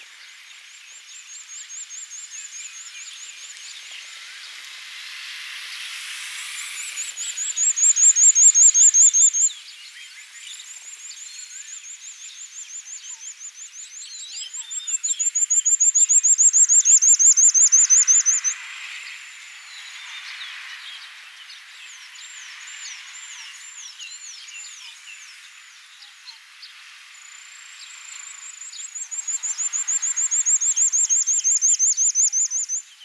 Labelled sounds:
Indochinese Bush Lark (Mirafra erythrocephala)
- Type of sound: song
- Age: adult
- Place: Petchaburi, Kaeng Krachan Village, Thailand
- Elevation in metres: 70
- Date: 2023-02-13 10:25
- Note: Two birds sitting and duetting on wires near noisy road. High-pass filtered